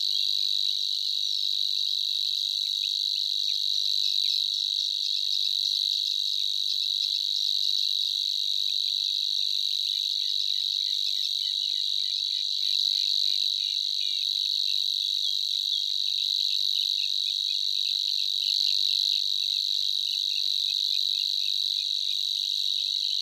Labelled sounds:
Savi's Warbler (Locustella luscinioides)
- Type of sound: song